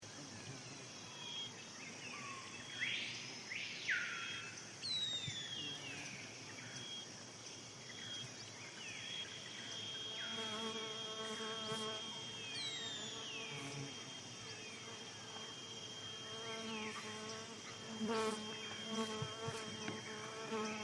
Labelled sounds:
Black-faced Hawk (Leucopternis melanops)
- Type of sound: call
- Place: Cristalino Jungle Lodge, MT, Brazil
- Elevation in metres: 260
- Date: 2011-10-04 06:43
- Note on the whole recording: Fairly distant bird, IDed with bins. Confidence in ID ~ 80%. Recorded from atop the 50m tower, in terra firme forest. Wind noise filtered below 100Hz. A fair amount of insect buzzing